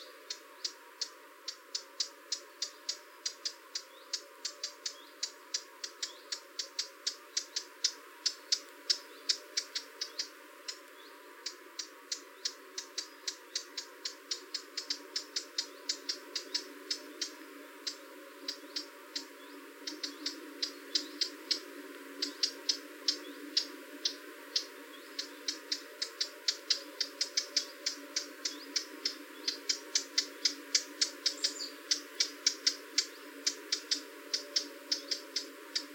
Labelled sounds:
Eurasian Blackcap (Sylvia atricapilla)